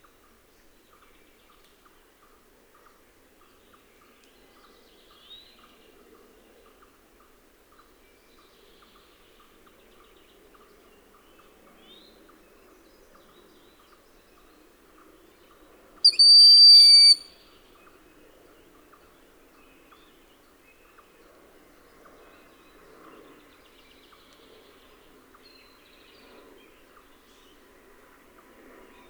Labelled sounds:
Broad-winged Hawk (Buteo platypterus)
- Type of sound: call